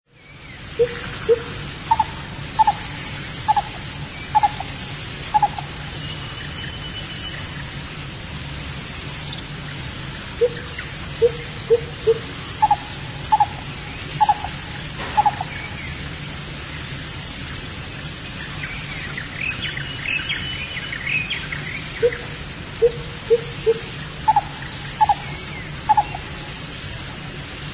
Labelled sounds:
Lesser Coucal (Centropus bengalensis)
- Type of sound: call
- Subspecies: bengalensis
- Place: Thrissur, Thrissur, Kerala, India
- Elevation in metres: 30
- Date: 2015-06-13 08:30
- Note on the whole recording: two birds were seen; one was calling from top of a tree 15 ft high